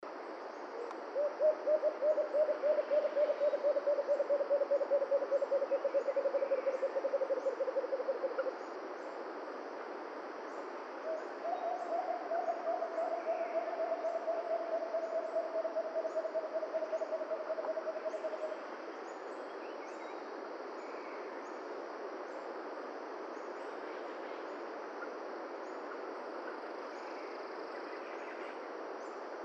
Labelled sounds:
White-eared Brown Dove (Phapitreron leucotis)
- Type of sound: song
- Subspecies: nigrorum
- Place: Nug-As Forest, Alcoy, Cebu, Central Visayas, Philippines
- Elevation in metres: 750
- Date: 2020-03-03 08:54